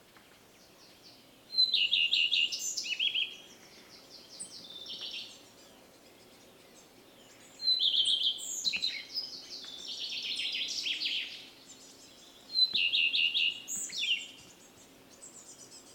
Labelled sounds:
Common Redstart (Phoenicurus phoenicurus)
- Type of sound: song